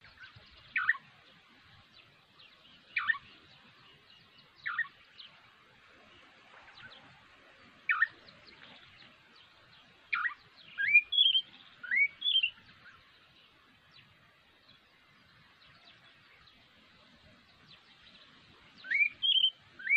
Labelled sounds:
Spotted Palm Thrush (Cichladusa guttata)
- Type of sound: call, song, whistle
- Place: Kuku, Loitokitok, near kuku mix secondary school, Kenya
- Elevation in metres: 1500
- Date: 2021-01-06 11:49